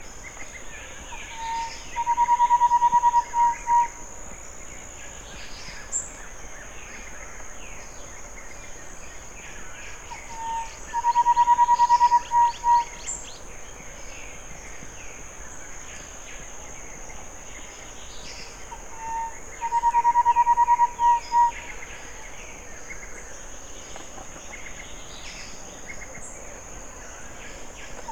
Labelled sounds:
Rufous-and-white Wren (Thryophilus rufalbus)
- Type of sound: song
- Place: Morrocoy NP, Falcon, Venezuela
- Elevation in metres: 0
- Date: 1997-02-10 07:00
- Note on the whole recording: ID certainty 100%. (Archiv. tape 53 side A track 8 seq. A)